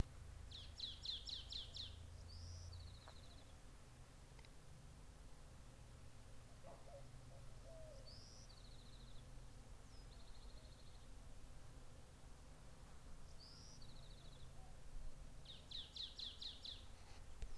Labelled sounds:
Canyon Towhee (Melozone fusca)
- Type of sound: call
- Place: El Salto de los Salado, Aguascalientes, Aguascalientes, Mexico
- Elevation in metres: 1800
- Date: 2019-03-31 09:00